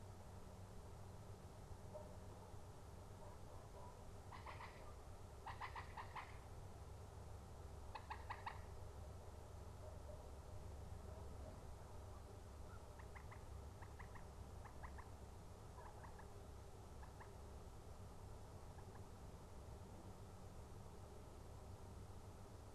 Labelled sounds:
Common Moorhen (Gallinula chloropus)
- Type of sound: nocturnal flight call
- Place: Jullouville, Manche, Normandie, France
- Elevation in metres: 90
- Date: 2021-04-08 00:00